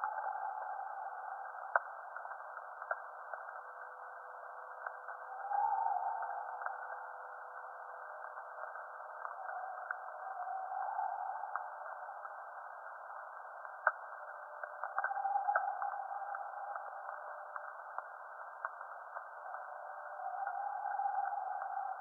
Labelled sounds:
Tawny Owl (Strix aluco)
- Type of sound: song